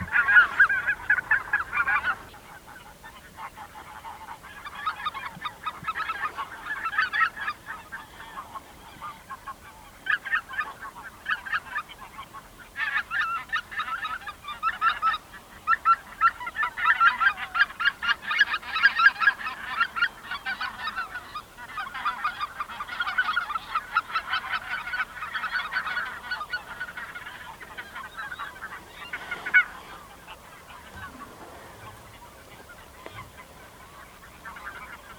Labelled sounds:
Greater White-fronted Goose (Anser albifrons)
- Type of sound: call